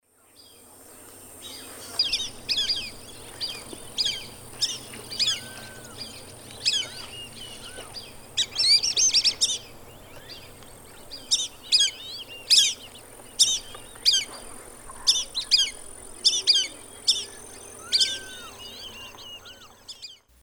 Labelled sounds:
Black-bellied Whistling Duck (Dendrocygna autumnalis)
- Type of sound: call, song
- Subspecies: autumnalis
- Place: Guayas: Laguna El Canclón, Ecuador
- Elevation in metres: 10